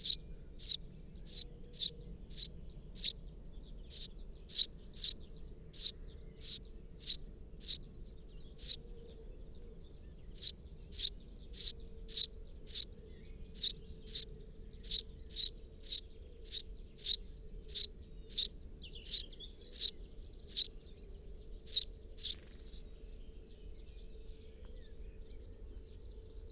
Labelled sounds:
Eurasian Tree Sparrow (Passer montanus)
- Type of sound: call
- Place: Ryedale District (near West Lutton), North Yorkshire, England, United Kingdom
- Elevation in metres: 100
- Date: 2015-05-25 06:31